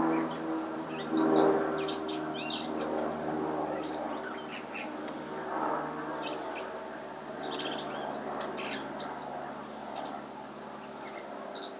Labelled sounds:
Common Redstart (Phoenicurus phoenicurus)
- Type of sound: song